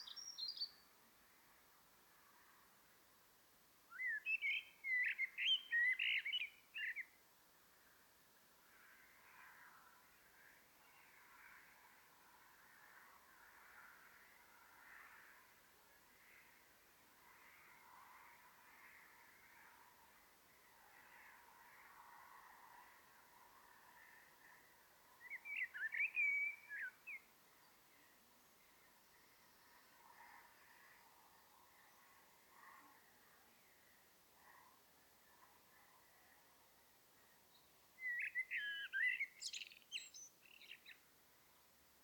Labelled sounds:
Common Blackbird (Turdus merula)
- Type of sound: song